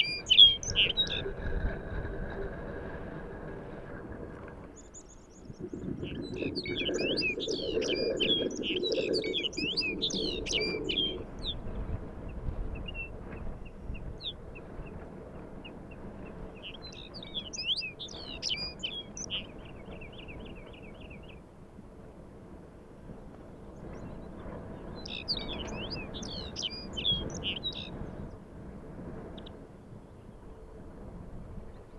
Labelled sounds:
Lapland Longspur (Calcarius lapponicus)
- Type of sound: song